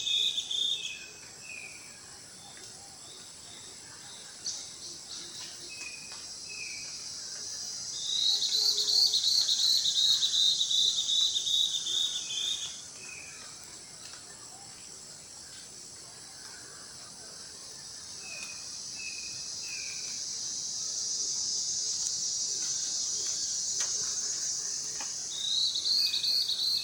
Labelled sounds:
Spotted Antbird (Hylophylax naevioides)
- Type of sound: song